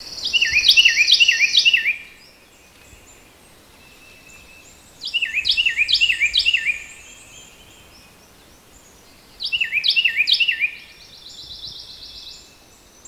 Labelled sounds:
Carolina Wren (Thryothorus ludovicianus)
- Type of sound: song
- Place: Singleton, Grimes County, Texas, United States
- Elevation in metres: 100
- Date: 1990-03-24 09:00
- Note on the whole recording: This recording was made near the small town of Singleton in East Texas. The region is a pine forest. The original recording is now archived at the Dudley T. Dougherty Natural Sounds Collection in Normanna, Texas. Equipment was a Panasonic SV250 cassette recorder and a Sennheiser ME88 microphone